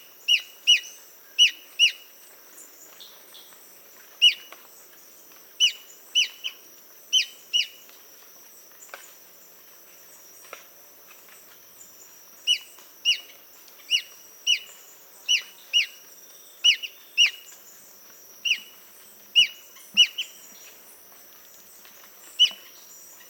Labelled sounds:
Ferruginous Antbird (Drymophila ferruginea)
- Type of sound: call